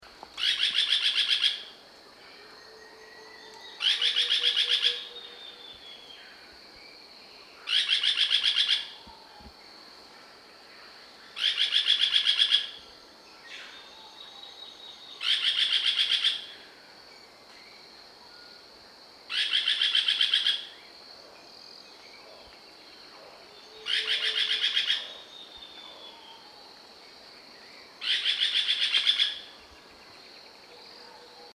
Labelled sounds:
Para Foliage-gleaner (Automolus paraensis)
- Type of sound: call
- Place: Parauapebas, State of Pará, Brazil
- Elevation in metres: 200
- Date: 2019-09-21 07:30